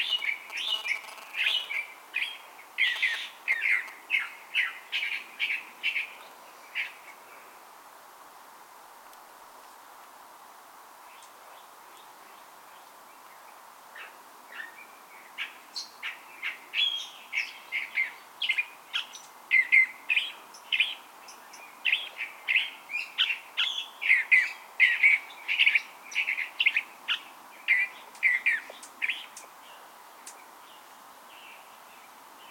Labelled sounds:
California Thrasher (Toxostoma redivivum)
- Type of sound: song